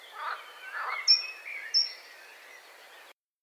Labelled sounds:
Short-toed Treecreeper (Certhia brachydactyla)
- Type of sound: call
- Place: Ambazac, Haute-Vienne, Nouvelle-Aquitaine, France
- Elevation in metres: 360
- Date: 2021-04-25 19:30